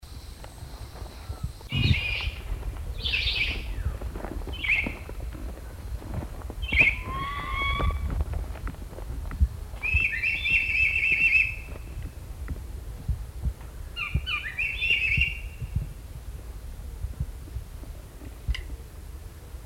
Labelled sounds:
Yellow-bibbed Lory (Lorius chlorocercus)
- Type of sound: call
- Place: Mt Austen, Guadalcanal, Solomon Islands
- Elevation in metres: 360
- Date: 2006-11-19 06:45
- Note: Tape ref. A 381-386